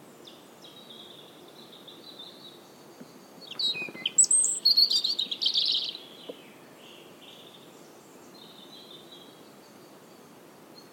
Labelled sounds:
European Robin (Erithacus rubecula)
- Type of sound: song